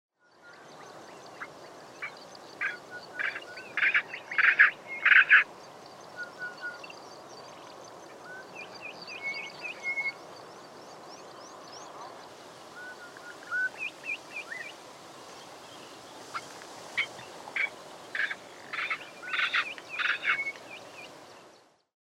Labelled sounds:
Southern Black Korhaan (Afrotis afra)
- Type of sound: call
- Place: West Coast NP, Langebaan, Western Cape, South Africa
- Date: 2017-09-24 17:00